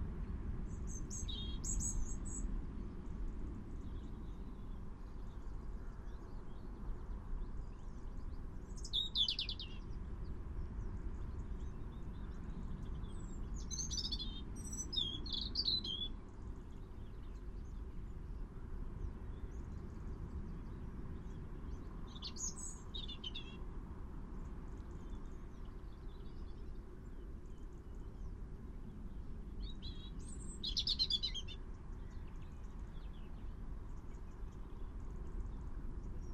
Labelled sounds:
European Robin (Erithacus rubecula)
- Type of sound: song